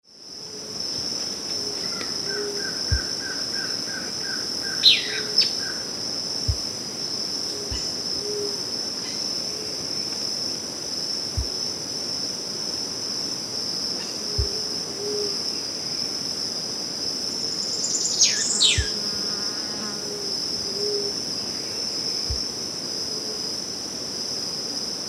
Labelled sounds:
Greenish Elaenia (Myiopagis viridicata)
- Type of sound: call
- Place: Jujuy: 6.3 km NW of El Bananal, Argentina
- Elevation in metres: 600
- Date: 2000-02-20 10:45
- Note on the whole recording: Tape ref. A 81-96